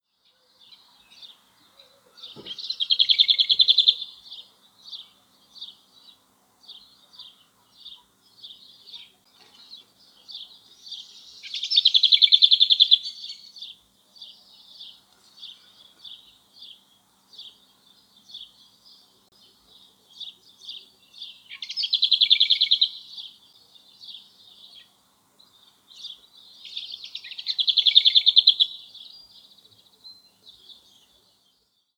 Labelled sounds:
Lesser Whitethroat (Curruca curruca)
- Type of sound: song
- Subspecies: curruca
- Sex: male
- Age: adult
- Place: Gemeinde Frauenkirchen (near Frauenkirchen), Neusiedl am See, Burgenland, Austria
- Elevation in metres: 120
- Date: 2021-06-19 05:00